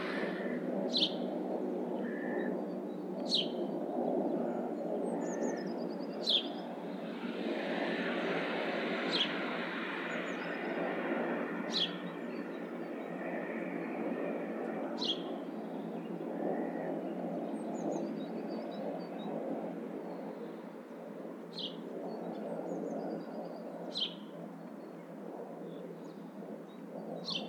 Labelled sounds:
House Sparrow (Passer domesticus)
- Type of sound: call